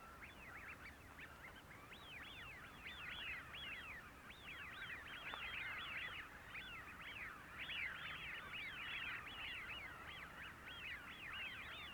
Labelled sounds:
Eurasian Wigeon (Mareca penelope)
- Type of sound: call